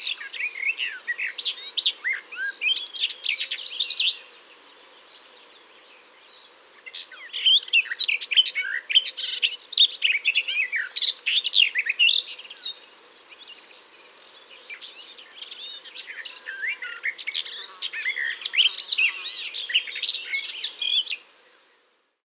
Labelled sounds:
Garden Warbler (Sylvia borin)
- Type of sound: song